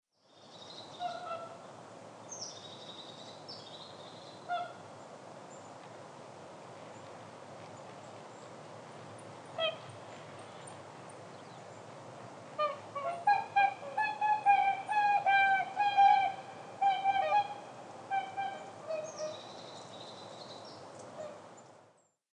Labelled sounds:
Whooper Swan (Cygnus cygnus)
- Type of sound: flight call
- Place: Hornbäcken, Östervåla area, Uppland, Sweden
- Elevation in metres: 70
- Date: 2014-03-10 07:40